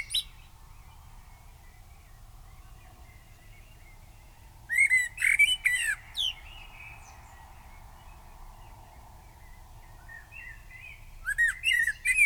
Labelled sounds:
Common Blackbird (Turdus merula)
- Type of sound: song